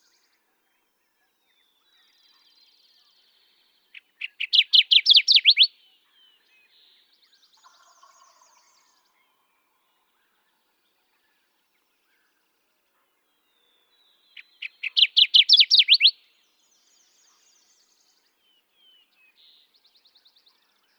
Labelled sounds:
Kirtland's Warbler (Setophaga kirtlandii)
- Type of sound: song